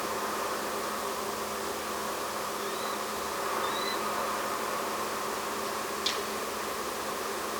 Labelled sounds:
Little Grebe (Tachybaptus ruficollis)
- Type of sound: nocturnal flight call
- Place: Premià de Mar, Spain
- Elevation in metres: 0
- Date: 2021-03-25 01:00